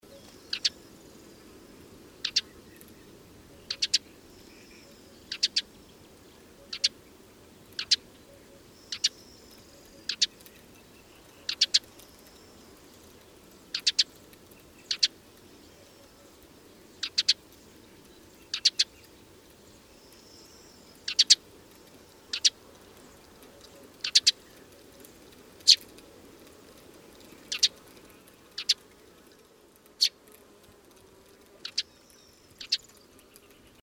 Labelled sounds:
Eurasian Tree Sparrow (Passer montanus)
- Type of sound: call
- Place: Segrià (near Torres de Segre), Lleida, Catalunya, Spain
- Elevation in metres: 180
- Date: 2023-04-30 10:00